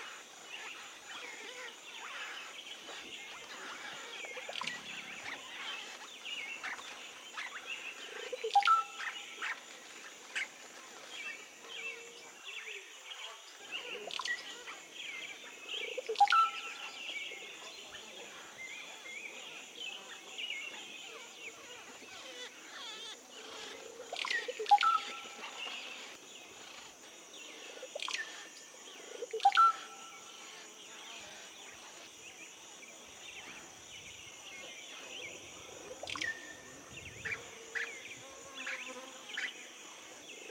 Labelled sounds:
Russet-backed Oropendola (Psarocolius angustifrons)